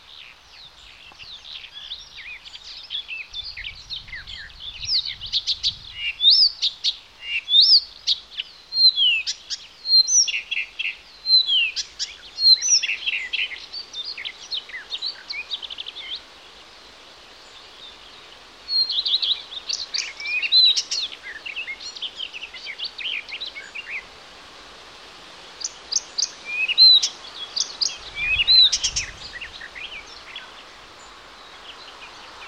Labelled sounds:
Blyth's Reed Warbler (Acrocephalus dumetorum)
- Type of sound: song